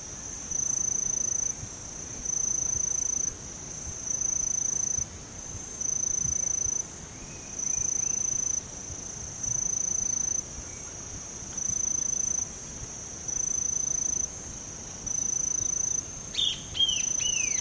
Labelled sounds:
Narrow-billed Woodcreeper (Lepidocolaptes angustirostris)